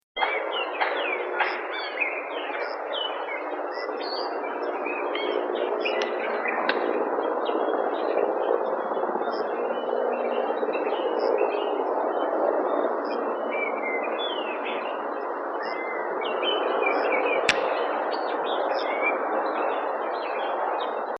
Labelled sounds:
Miombo Rock Thrush (Monticola angolensis)
- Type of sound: song
- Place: Ruhengeri, Rwanda
- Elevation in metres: 1850
- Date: 2010-02-12 11:00
- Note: circling helicopter the main, and loud noise